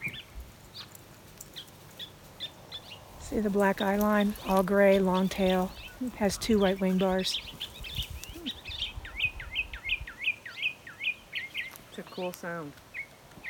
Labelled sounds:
Northern Mockingbird (Mimus polyglottos)
- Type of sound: song